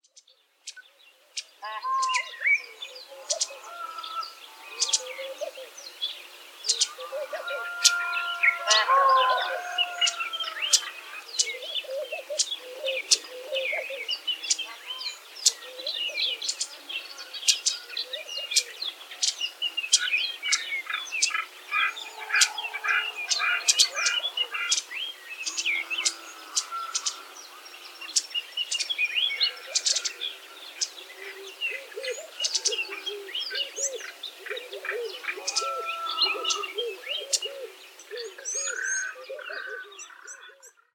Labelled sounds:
Blue Waxbill (Uraeginthus angolensis)
- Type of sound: call, cattle, fowls
- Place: City of Matlosana (near Hartbeesfontein), Southern DC, North West, South Africa
- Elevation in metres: 1400
- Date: 2022-03-12 05:30